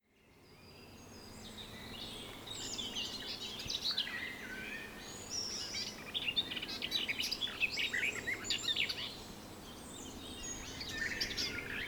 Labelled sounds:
Garden Warbler (Sylvia borin)
- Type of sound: song
- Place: Naturpark Stromberg-Heuchelberg, Baden-Württemberg, Germany
- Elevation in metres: 340
- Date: 2017-06-02 16:11
- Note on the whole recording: Hidden in brush. After a while, a Blackcap joins in singing. Finally Garden Warbler takes off. Mixed forest